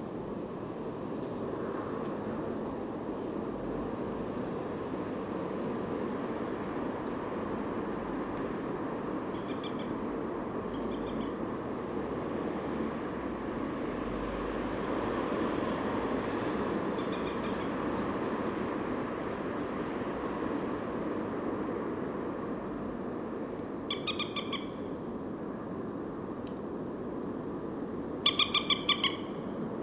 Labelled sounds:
Common Moorhen (Gallinula chloropus)